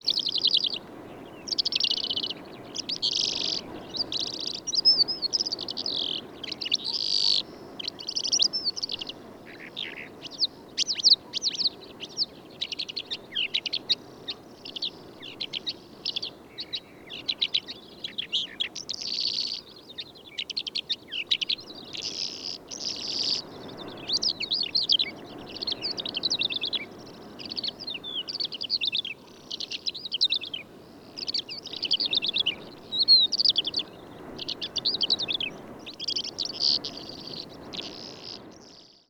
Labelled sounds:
Calandra Lark (Melanocorypha calandra)
- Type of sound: song
- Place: Moraleja de Mata Cabras, Avila Province, Spain
- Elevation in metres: 800
- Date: 2013-03-30 18:11